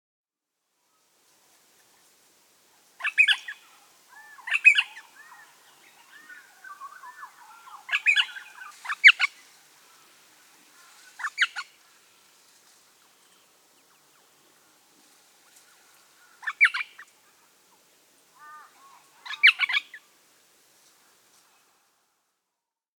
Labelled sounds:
Pale-headed Rosella (Platycercus adscitus)
- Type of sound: call
- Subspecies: palliceps
- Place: Mount Moffatt, Maranoa Regional, Queensland, Australia
- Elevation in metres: 650
- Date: 2018-08-21 07:30